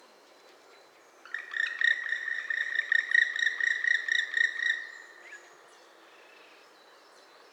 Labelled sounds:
Black Woodpecker (Dryocopus martius)
- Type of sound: flight call
- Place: Grande-Rivière Château, Jura, Bourgogne-Franche-Comté, France
- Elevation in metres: 1100
- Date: 2021-03-31 07:30